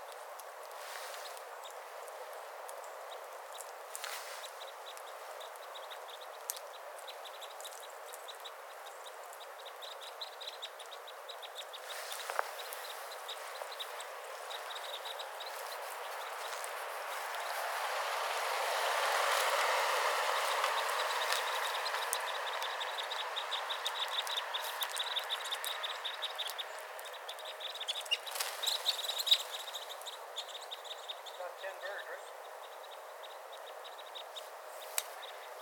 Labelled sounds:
Red Crossbill (Loxia curvirostra)
- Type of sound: call